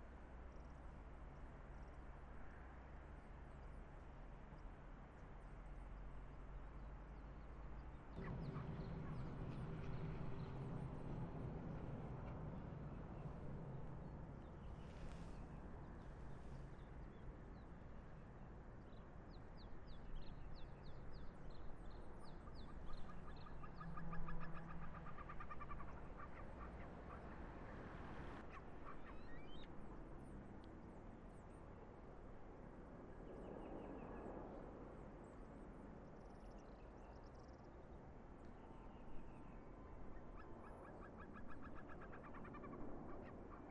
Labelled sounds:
Tibetan Snowcock (Tetraogallus tibetanus)